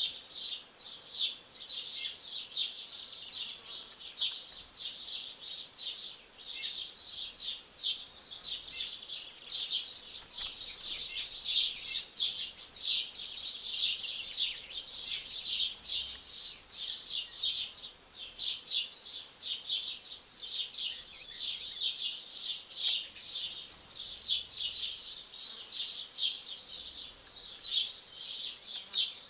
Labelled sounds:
House Sparrow (Passer domesticus)